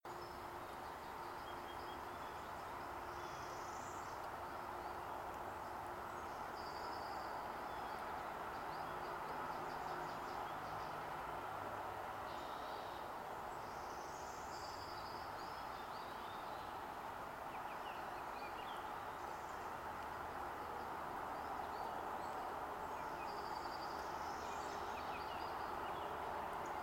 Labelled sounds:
Northern Parula (Setophaga americana)
- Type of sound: song
- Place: Yard, Croton, New York, United States
- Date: 2015-05-08 09:19